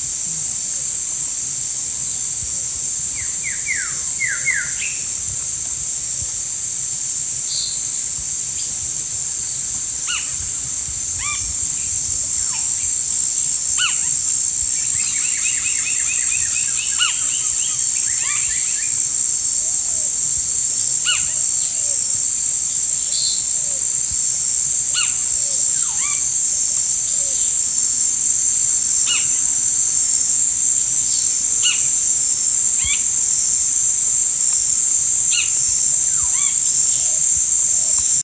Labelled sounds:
Plain-crowned Spinetail (Synallaxis gujanensis)
- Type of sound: song